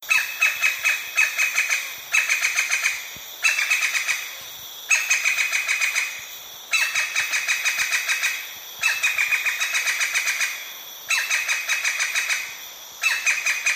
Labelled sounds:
White-bellied Woodpecker (Dryocopus javensis)
- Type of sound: call
- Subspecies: javensis
- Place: Taman Negara, Pahang, Malaysia
- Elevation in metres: 100
- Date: 2017-08-31 08:00